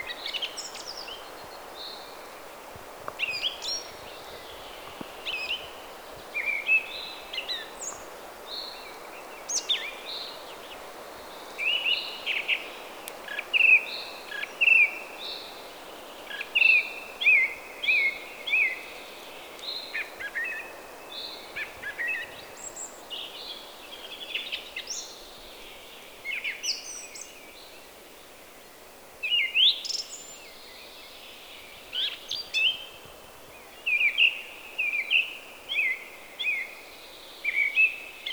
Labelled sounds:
Song Thrush (Turdus philomelos)
- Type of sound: song